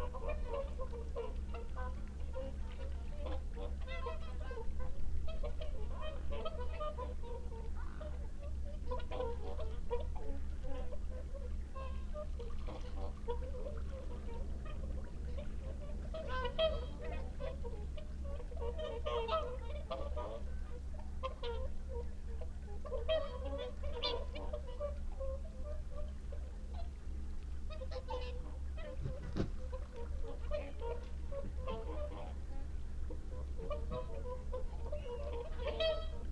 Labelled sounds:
Whooper Swan (Cygnus cygnus)